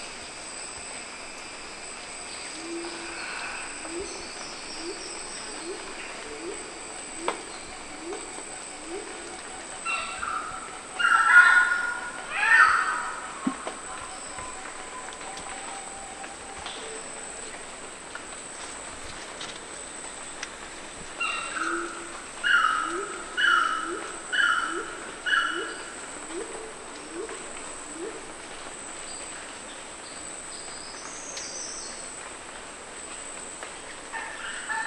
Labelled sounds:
Orange-footed Scrubfowl (Megapodius reinwardt)
- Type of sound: song